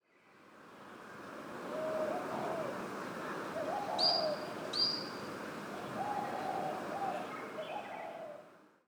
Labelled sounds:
White-rumped Munia (Lonchura striata)
- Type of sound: call, flight call
- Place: Tianlin Community, Shanghai, China
- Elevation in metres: 10
- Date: 2022-10-20 15:43